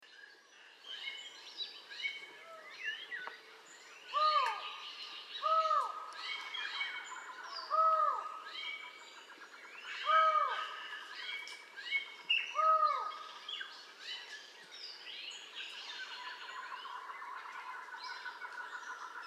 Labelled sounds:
Collared Forest Falcon (Micrastur semitorquatus)
- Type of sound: call
- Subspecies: naso
- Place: Tecuitata (pueblo), Nayarit, Mexico
- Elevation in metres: 500
- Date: 2019-04-28 08:12